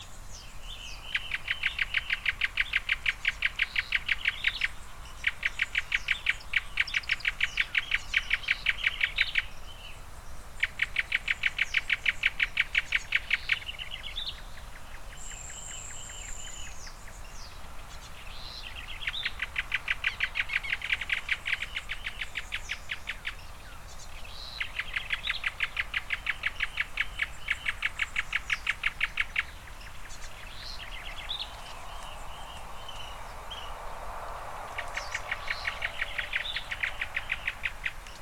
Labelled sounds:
Serra Antwren (Formicivora serrana)
- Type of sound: song
- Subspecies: littoralis
- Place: Arraial do Cabo, Rio de Janeiro 0 -, Brazil
- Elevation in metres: 100
- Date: 2004-07-27 08:00